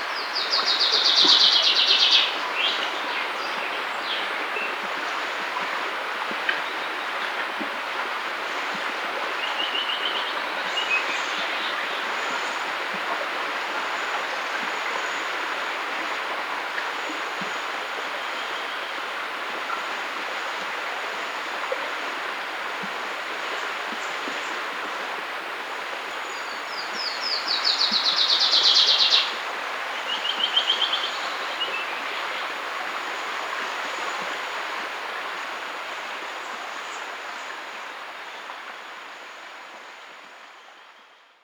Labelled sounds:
Buff-rumped Warbler (Myiothlypis fulvicauda)
- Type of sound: song